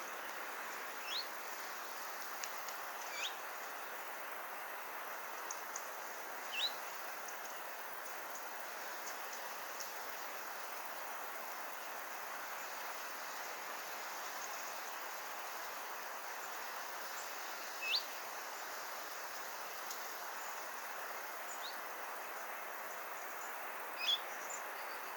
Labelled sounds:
Willow Warbler (Phylloscopus trochilus)
- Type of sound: call
- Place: Ouessant, Finistère, Bretagne, France
- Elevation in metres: 20
- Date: 2019-10-10 10:00